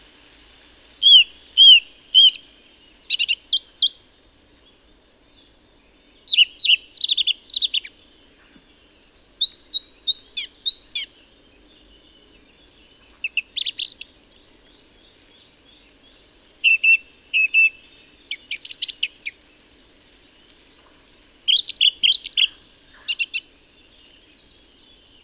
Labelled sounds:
Song Thrush (Turdus philomelos)
- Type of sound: song
- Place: Anglet, Pyrénées-Atlantiques, Nouvelle-Aquitaine, France
- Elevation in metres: 10
- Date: 2017-05-22 06:30